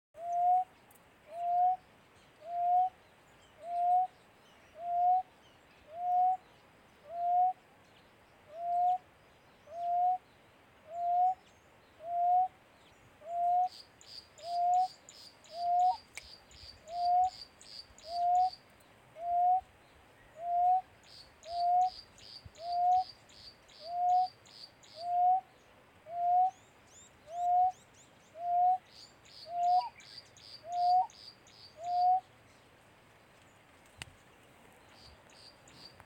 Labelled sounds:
Red-chested Flufftail (Sarothrura rufa)
- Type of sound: song
- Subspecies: rufa
- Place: kwakilusu, oloitoktok, Kenya
- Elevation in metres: 1400
- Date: 2020-05-25 10:10
- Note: bird calling half a metre from me